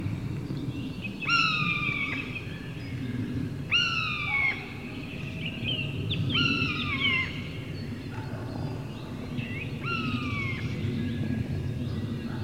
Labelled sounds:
Common Buzzard (Buteo buteo)
- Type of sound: call
- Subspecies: buteo
- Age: adult
- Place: Baarn, Baarn, Utrecht, Netherlands
- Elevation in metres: 10
- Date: 2021-03-07 07:20